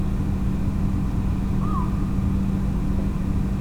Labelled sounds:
Eurasian Bittern (Botaurus stellaris)
- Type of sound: nocturnal flight call
- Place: Skanörs södra stadspark, Vellinge Municipality, Skåne län, Sweden
- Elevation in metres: 0
- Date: 2020-08-29 02:11